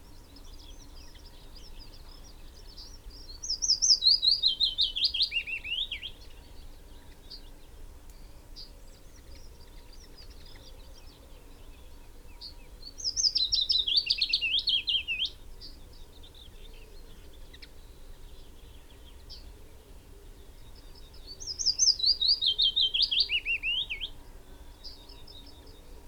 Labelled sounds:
Willow Warbler (Phylloscopus trochilus)
- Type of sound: song